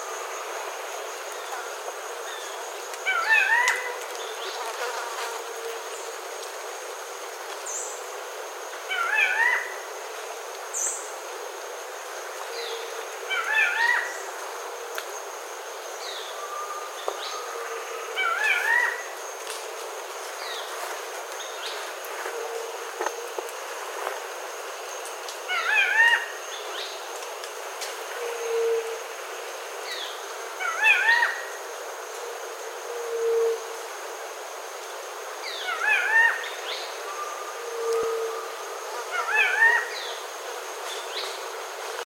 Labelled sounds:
Unicolored Thrush (Turdus haplochrous)
- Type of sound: call